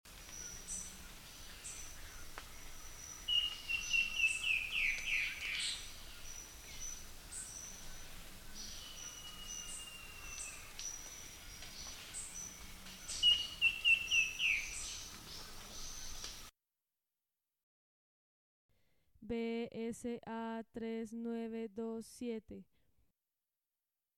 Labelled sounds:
Guianan Warbling Antbird (Hypocnemis cantator)
- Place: PNN Chiribiquete, mesay Alto, Colombia
- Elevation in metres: 350
- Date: 2000-01-01